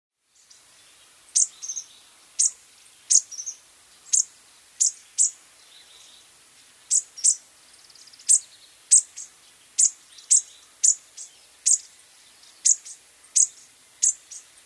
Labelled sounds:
American Bushtit (Psaltriparus minimus)
- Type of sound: call
- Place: Bird and Butterfly Garden, Tijuana River Valley Regional Park, San Diego Co, California, United States
- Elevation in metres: 10
- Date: 2021-09-05 07:35
- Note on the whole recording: one calling close and more calling from flock in background